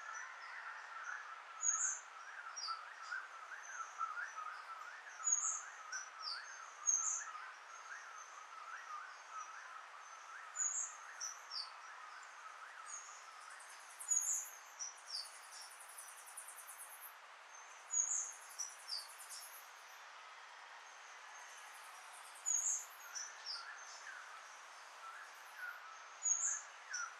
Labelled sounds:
Spotted Wood Quail (Odontophorus guttatus)
- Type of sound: song